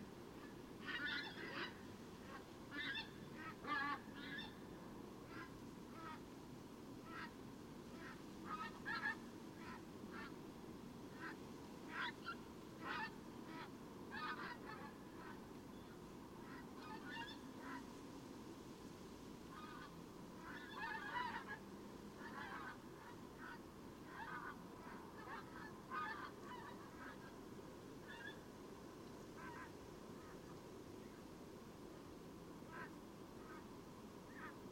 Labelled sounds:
Pink-footed Goose (Anser brachyrhynchus)
- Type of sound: nocturnal flight call